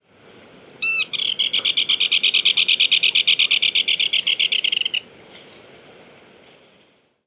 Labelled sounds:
Tuamotu Sandpiper (Prosobonia parvirostris)
- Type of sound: call
- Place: Anaa, Îles Tuamotu, Îles Tuamotu-Gambier, France
- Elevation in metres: 0
- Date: 2021-01-20 16:40